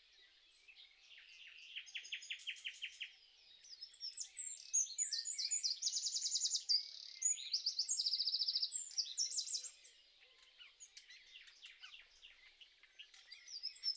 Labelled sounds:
Common Blackbird (Turdus merula)